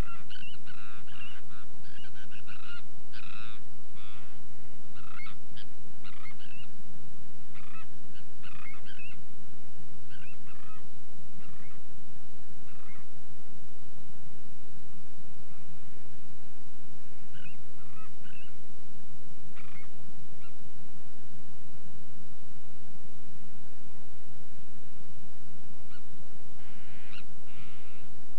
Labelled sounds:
Sandwich Tern (Thalasseus sandvicensis)